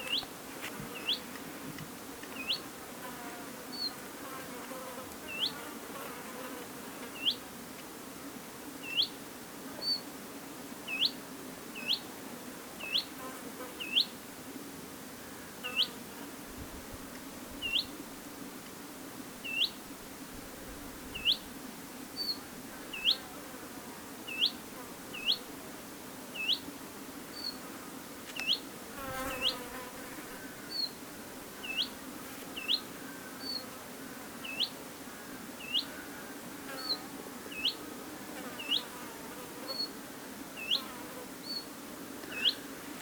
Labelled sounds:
Common Chiffchaff (Phylloscopus collybita)
- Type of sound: call